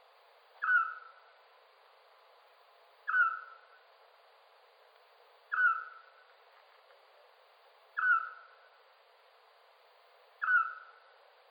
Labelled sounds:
Eurasian Scops Owl (Otus scops)
- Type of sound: song